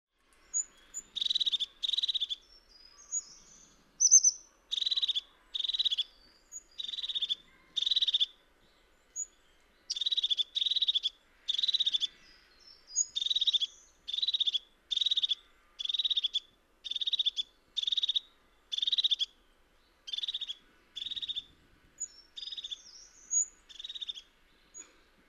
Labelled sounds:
European Crested Tit (Lophophanes cristatus)
- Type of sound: call
- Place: Hageven, Limburg, Vlaanderen, Belgium
- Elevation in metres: 30
- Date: 2021-03-24 09:30